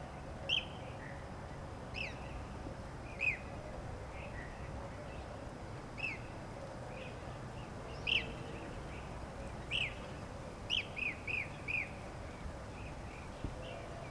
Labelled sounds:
Blue-cheeked Bee-eater (Merops persicus)
- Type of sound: call